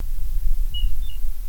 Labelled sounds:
Night Parrot (Pezoporus occidentalis)
- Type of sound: call, song
- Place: Winton, Queensland, Australia
- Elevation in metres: 260
- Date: 2015-04-26 06:00